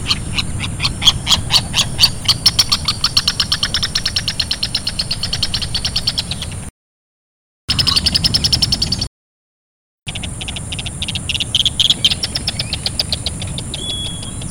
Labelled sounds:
Northern Jacana (Jacana spinosa)
- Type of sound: call
- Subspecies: spinosa
- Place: Palo Grande, Alanje, Provincia de Chiriquí, Panama
- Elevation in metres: 0
- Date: 2018-06-23 08:10
- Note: Three cuts of an individual male. Responded to playback, sexed by differences in size and shape from associating females. Heavily vegetated drainage canal